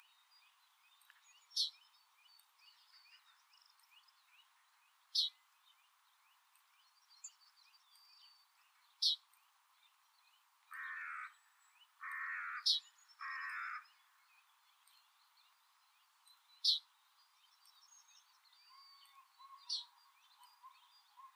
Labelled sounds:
Yellowhammer (Emberiza citrinella)
- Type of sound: call
- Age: adult
- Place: Landkreis Dahme-Spreewald (near Heidesee), Brandenburg, Germany
- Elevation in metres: 40
- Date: 2023-03-08 06:56